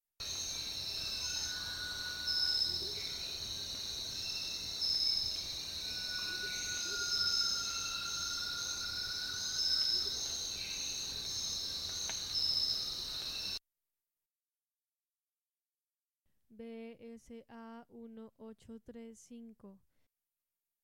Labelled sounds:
Great Tinamou (Tinamus major)
- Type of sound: song
- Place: PNN Chiribiquete, Solano, Caquetá, Colombia
- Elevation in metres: 350
- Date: 2000-01-01